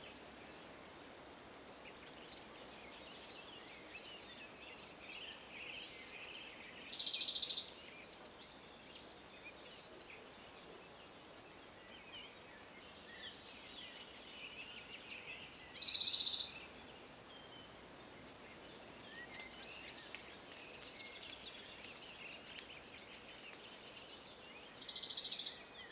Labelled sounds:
Western Bonelli's Warbler (Phylloscopus bonelli)
- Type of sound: song